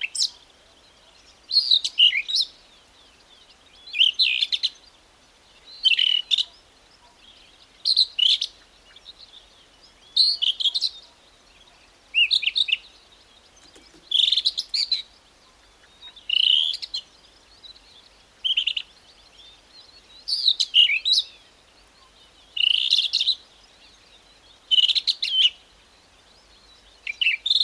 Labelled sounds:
Rufous-tailed Scrub Robin (Cercotrichas galactotes)
- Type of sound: song